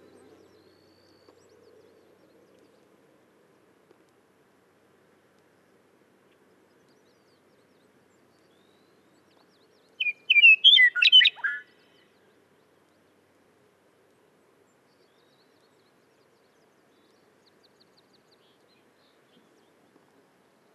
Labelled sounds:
Western Meadowlark (Sturnella neglecta)
- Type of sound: song